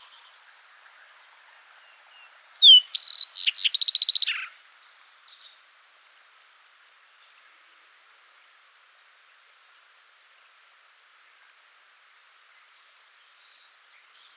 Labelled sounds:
Green-tailed Towhee (Pipilo chlorurus)
- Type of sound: song
- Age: adult
- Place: Hart Mountain NWR, Lake County, Oregon, United States
- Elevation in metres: 1900
- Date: 2019-05-31 10:24
- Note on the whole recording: Bird perched on top of sage bush in an open sage brush habitat on the side of a hill